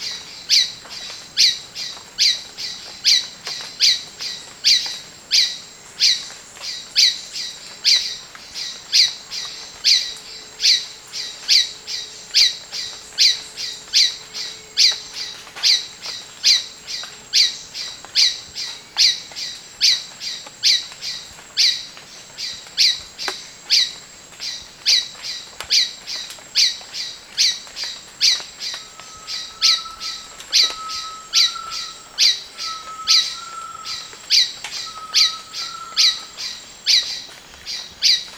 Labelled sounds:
White-whiskered Hermit (Phaethornis yaruqui)
- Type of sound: song